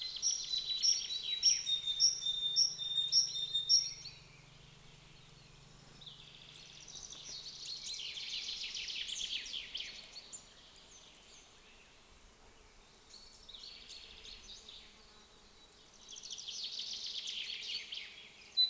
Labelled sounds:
Great Tit (Parus major)
- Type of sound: song